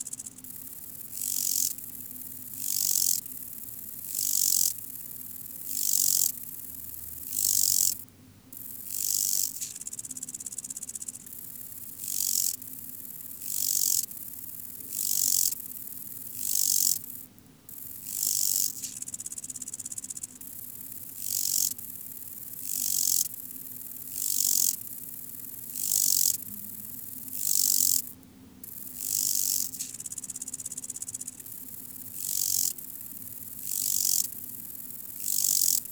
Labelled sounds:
Lesser Marsh Grasshopper (Chorthippus albomarginatus)
- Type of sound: courtship song